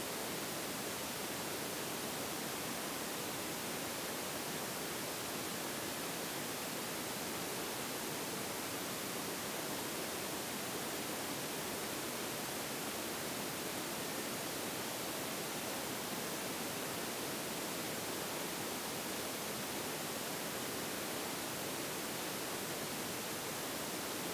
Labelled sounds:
Ural Owl (Strix uralensis)
- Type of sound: duet